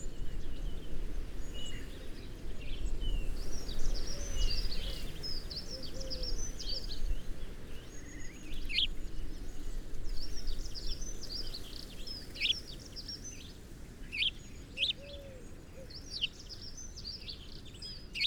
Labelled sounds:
Eurasian Tree Sparrow (Passer montanus)
- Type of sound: call